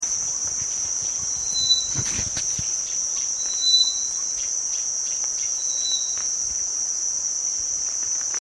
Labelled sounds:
Jameson's Wattle-eye (Platysteira jamesoni)
- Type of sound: song
- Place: Yala River trail, Kakamega Forest, Kenya
- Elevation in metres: 1525
- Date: 2012-02-29 11:00